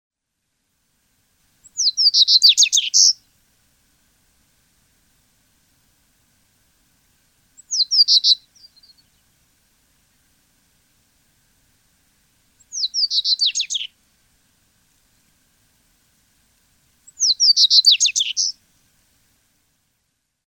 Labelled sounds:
Double-collared Seedeater (Sporophila caerulescens)
- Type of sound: song
- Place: Arroyo Saladillo/Los Aromos (Camino del Meridiano), 25 de Mayo, Saladillo, Buenos Aires, Argentina
- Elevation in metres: 25